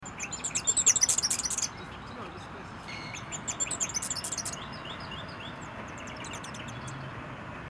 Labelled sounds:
Superb Fairywren (Malurus cyaneus)
- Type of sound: call
- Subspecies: cyanochlamys
- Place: Royal Park (near Parkville), Victoria, Australia
- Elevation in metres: 40
- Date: 2011-12-30 09:00
- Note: A bird calling from bushes next to a wetland